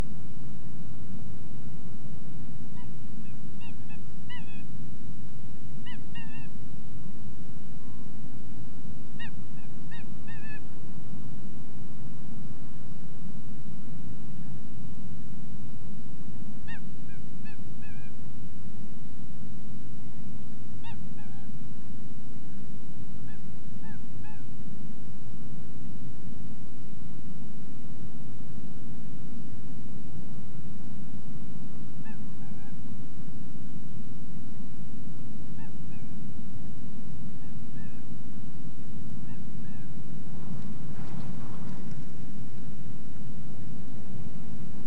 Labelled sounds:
Eurasian Coot (Fulica atra)
- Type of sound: nocturnal flight call
- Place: Tacumshane, Wexford, County Wexford, Ireland
- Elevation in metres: 0
- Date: 2022-03-01 01:30